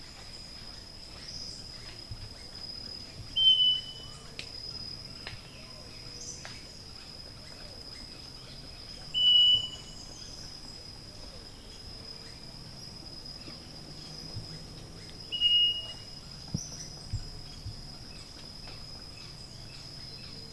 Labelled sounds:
Southern Nightingale-Wren (Microcerculus marginatus)
- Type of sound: song